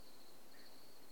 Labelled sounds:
Little Bittern (Ixobrychus minutus)
- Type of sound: flight call, nocturnal flight call
- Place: Meximieux, Ain, Auvergne-Rhône-Alpes, France
- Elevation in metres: 220
- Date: 2020-05-17 00:30